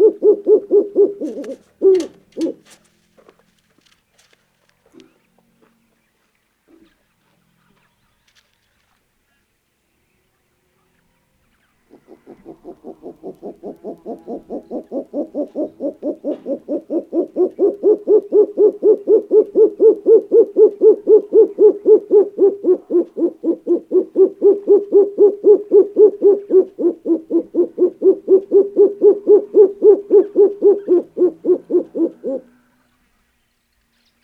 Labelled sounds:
Speckled Pigeon (Columba guinea)
- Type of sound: song